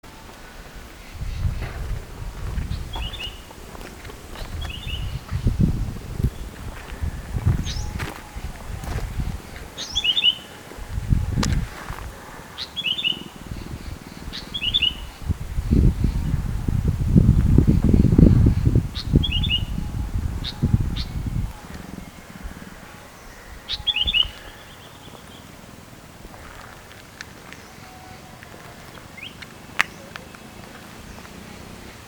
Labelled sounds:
Sooty-headed Bulbul (Pycnonotus aurigaster)
- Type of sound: call, song
- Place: Khánh Vĩnh, Khánh Hòa, Vietnam
- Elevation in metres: 150
- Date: 2015-12-29 10:00